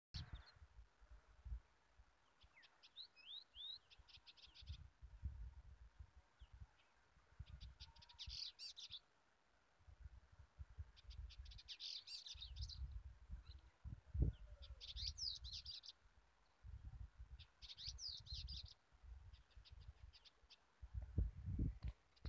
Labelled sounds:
Village Indigobird (Vidua chalybeata)
- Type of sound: imitation, song
- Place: kwakilusu, oloitoktok, Kenya
- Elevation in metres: 1400
- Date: 2017-07-01 09:32
- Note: an individual mimicking its host(redbilled firefinch)